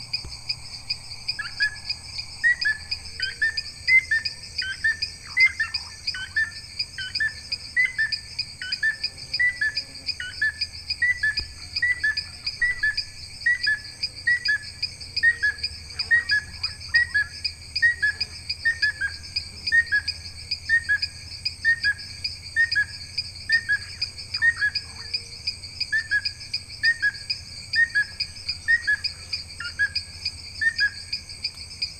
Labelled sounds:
Chestnut-headed Crake (Rufirallus castaneiceps)
- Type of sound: song
- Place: Puesto Militar de Abuna, Pando, BO, Bolivia
- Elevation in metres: 150
- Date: 2005-11-07 17:17
- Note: Habitat: Grassy area at edge of runway. Weather: Stormy dusk. Perch height: 5 to 10m. Id-ed by: Voice+Sight. Sex of main vocalizer: ?. Number vocalizing: 1